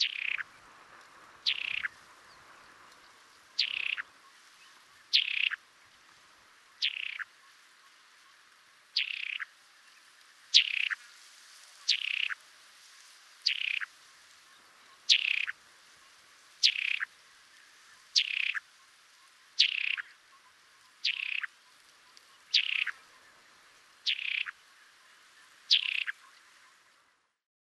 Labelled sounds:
Croaking Cisticola (Cisticola natalensis)
- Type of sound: song